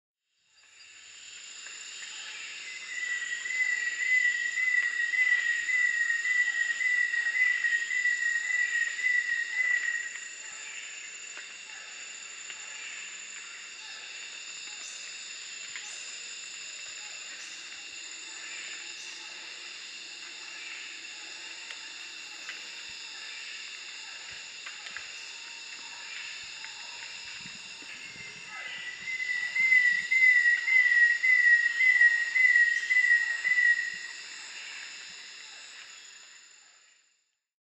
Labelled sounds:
Black-throated Antshrike (Frederickena viridis)
- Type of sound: song
- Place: Mozeskreek area, W Suriname, Suriname
- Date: 2015-03-14